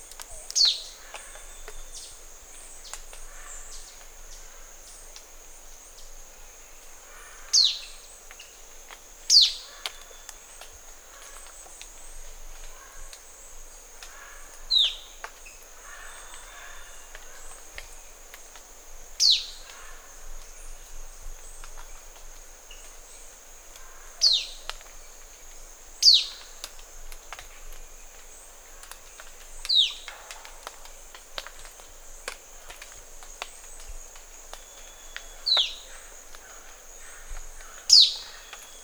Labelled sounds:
Black-throated Antbird (Myrmophylax atrothorax)
- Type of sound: chamado